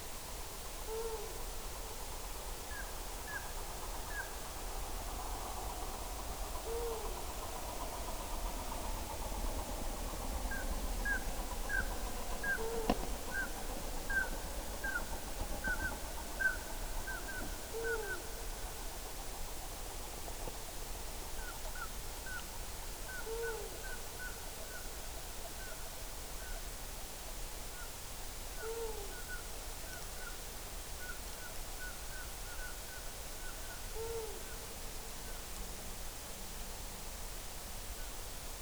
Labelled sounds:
Common Scoter (Melanitta nigra)
- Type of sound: nocturnal flight call
- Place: Östervåla area, Uppland, Sweden
- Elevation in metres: 60
- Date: 2021-04-30
- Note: SNR 14dB(ISO/ITU)